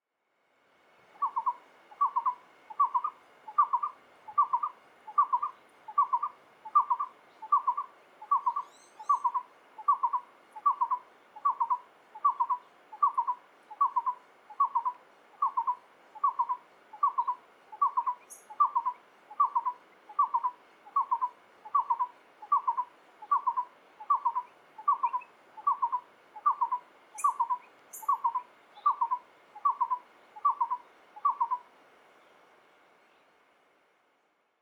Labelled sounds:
Moustached Barbet (Psilopogon incognitus)
- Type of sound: song
- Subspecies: eurous
- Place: Tad Fane, Paksong KM38, Champasak, Laos
- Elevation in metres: 950
- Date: 2021-03-20 17:15
- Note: Most likely same as XC632744